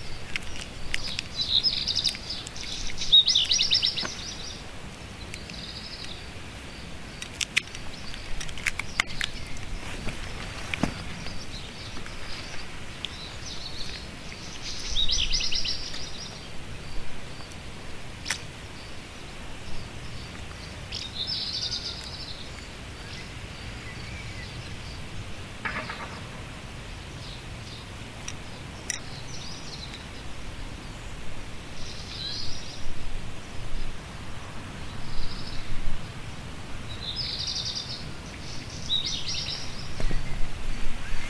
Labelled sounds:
Common Redstart (Phoenicurus phoenicurus)